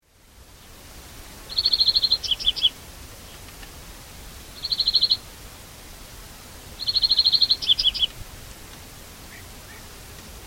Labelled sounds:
European Greenfinch (Chloris chloris)
- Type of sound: song
- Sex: male
- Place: Belotrup, Strelcha, Pazardzhik Province, Bulgaria
- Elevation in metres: 650
- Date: 2015-07-15 17:07